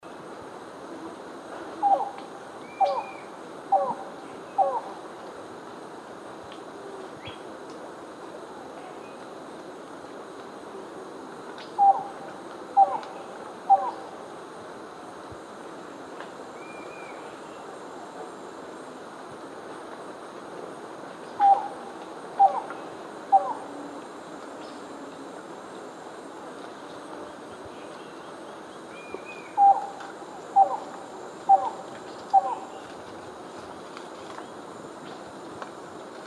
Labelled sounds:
Amazonian Antpitta (Hylopezus berlepschi)
- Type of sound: song
- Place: Rio São Tomé, Parque Nacional do Juruena, Apiacás, Mato Grosso, Brazil
- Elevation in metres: 117
- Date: 2008-03-04 15:00
- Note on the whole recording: DCB 613-6